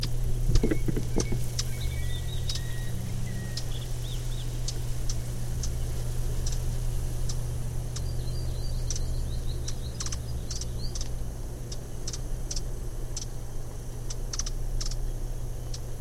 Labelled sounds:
Buff-bellied Hummingbird (Amazilia yucatanensis)
- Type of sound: call
- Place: Ixhuatlan del Sureste, Veracruz, Mexico
- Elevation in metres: 30
- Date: 2015-08-01 10:00
- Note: wildtronics, id through pictures, broad greenish edgae on central rectrices, and main of the rump greenish